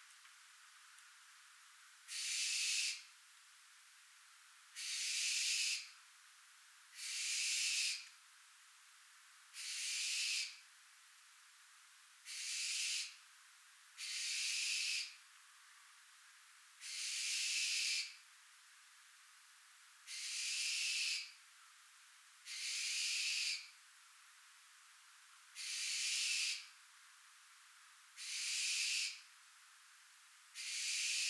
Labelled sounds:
Western Barn Owl (Tyto alba)